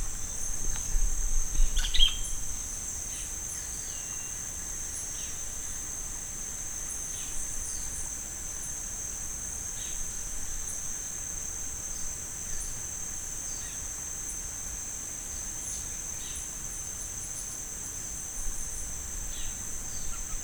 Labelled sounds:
Yellow-bellied Elaenia (Elaenia flavogaster)
- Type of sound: song